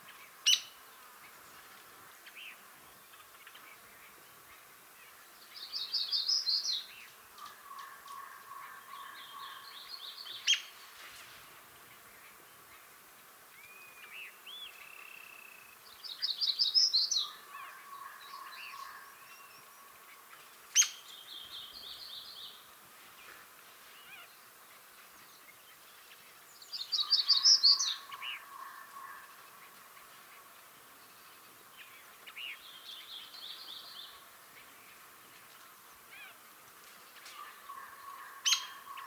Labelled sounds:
Arizona Woodpecker (Leuconotopicus arizonae)
- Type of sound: call